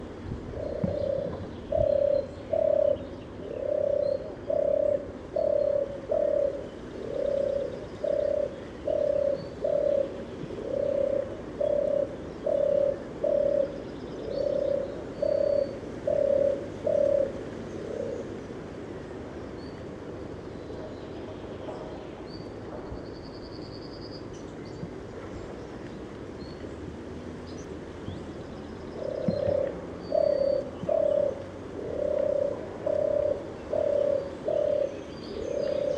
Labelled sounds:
European Turtle Dove (Streptopelia turtur)
- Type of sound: song
- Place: Saint-Lucien, Eure-et-Loir, Centre-Val de Loire, France
- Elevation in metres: 140
- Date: 2020-06-13 09:30